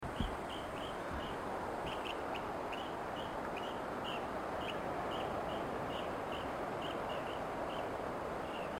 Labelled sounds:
Rainbow Bee-eater (Merops ornatus)
- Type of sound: call
- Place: Fingal Head, New South Wales, Australia
- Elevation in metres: 0
- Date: 2016-12-26 14:45
- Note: A flock of seven birds flying overhead, several calling